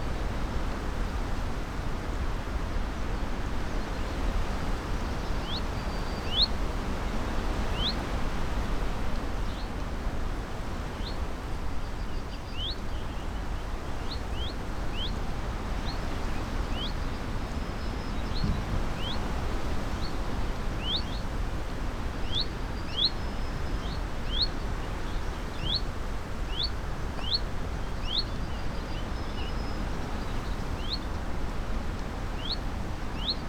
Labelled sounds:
Common Chiffchaff (Phylloscopus collybita)